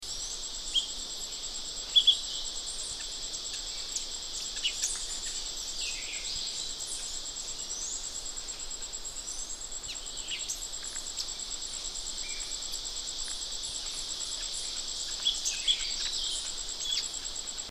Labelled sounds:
Orange-crowned Euphonia (Euphonia saturata)
- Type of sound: call
- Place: Rio Silanche, Pedro Vicente Maldonado, Pichincha, Ecuador
- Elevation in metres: 450
- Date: 2011-02-01 11:40
- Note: natural vocalization; calls from a female bird that was in close association with a male, seen while calling